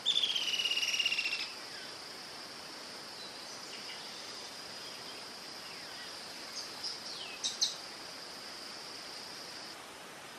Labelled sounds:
Streak-headed Woodcreeper (Lepidocolaptes souleyetii)
- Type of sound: song